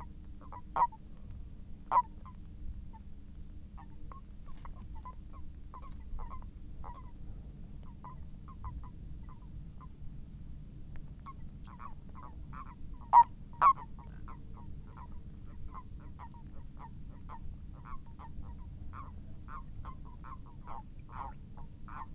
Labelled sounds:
Common Toad (Bufo bufo)
- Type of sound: advertisement call